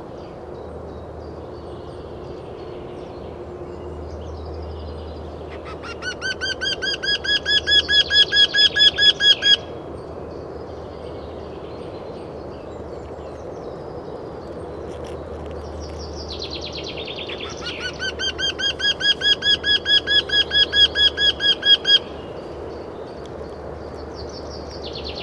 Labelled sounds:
Eurasian Wryneck (Jynx torquilla)
- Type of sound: song